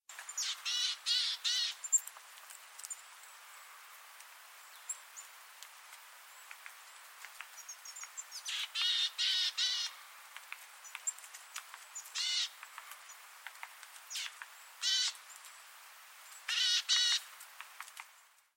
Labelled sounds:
Willow Tit (Poecile montanus)
- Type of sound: call
- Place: Poland Chorzele, szczycieński, Warminsko-Mazurskie, Poland
- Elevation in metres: 170
- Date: 2012-12-02 11:00